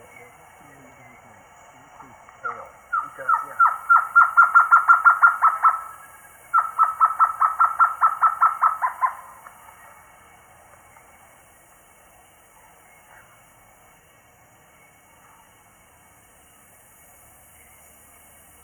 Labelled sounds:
Baird's Trogon (Trogon bairdii)
- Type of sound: song